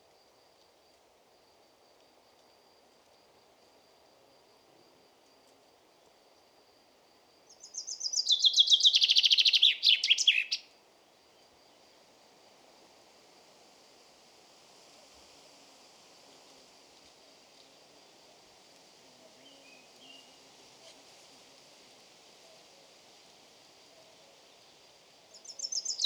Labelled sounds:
Common Chaffinch (Fringilla coelebs)
- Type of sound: song